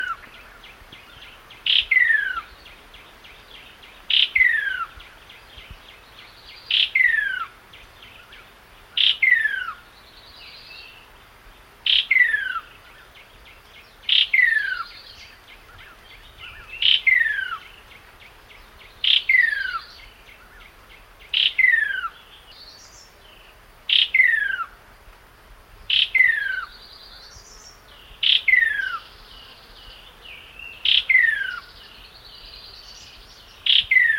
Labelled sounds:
Chestnut-capped Babbler (Timalia pileata)
- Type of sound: call
- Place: Tambon Huai Mae Priang, Amphoe Kaeng Krachan, Chang Wat Phetchaburi, Thailand
- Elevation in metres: 240
- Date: 2019-05-19 11:30